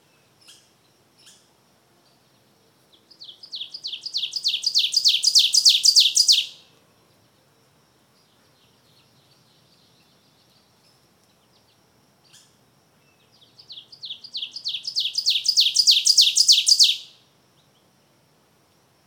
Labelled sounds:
Ovenbird (Seiurus aurocapilla)
- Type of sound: song